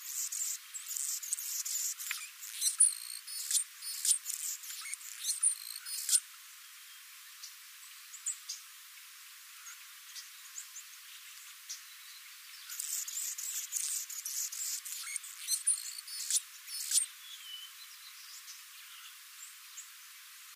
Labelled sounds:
Anna's Hummingbird (Calypte anna)
- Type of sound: song